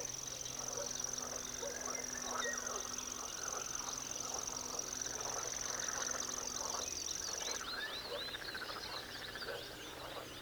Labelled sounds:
Common Grasshopper Warbler (Locustella naevia)
- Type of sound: song